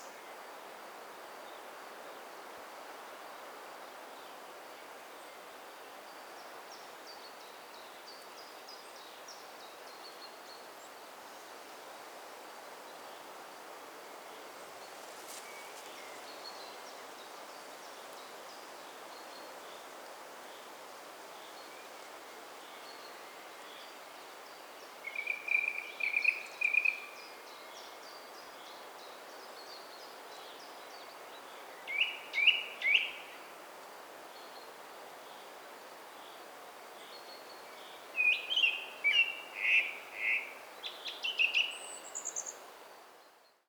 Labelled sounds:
Song Thrush (Turdus philomelos)
- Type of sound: song